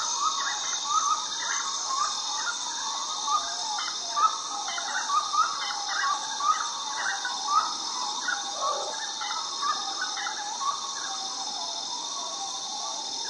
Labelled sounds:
Starred Wood Quail (Odontophorus stellatus)
- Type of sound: song